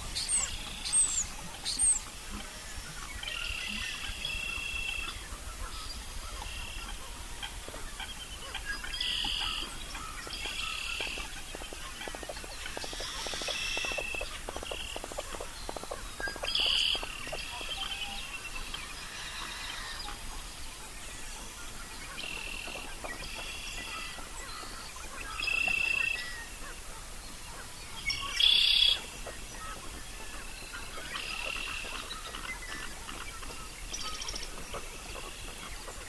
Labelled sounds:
American Coot (Fulica americana)
- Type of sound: call